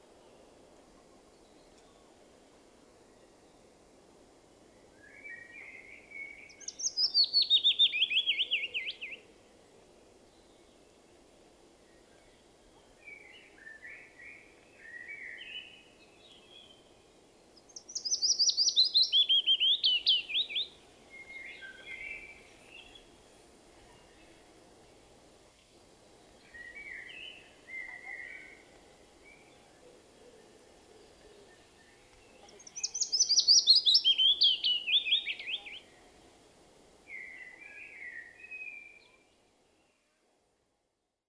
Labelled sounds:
Willow Warbler (Phylloscopus trochilus)
- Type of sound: song